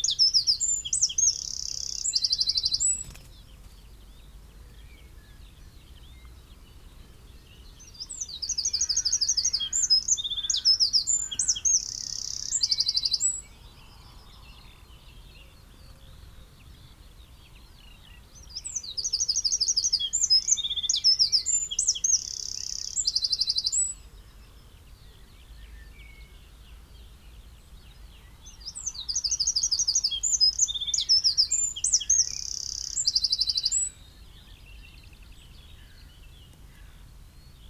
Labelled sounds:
Eurasian Wren (Troglodytes troglodytes)
- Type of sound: song